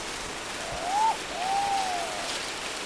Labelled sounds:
Tanimbar Cuckoo-Dove (Macropygia timorlaoensis)
- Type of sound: song
- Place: Yamdena, West Maluku Tenggara, Maluku, Indonesia
- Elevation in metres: 90
- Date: 2014-10-21 10:00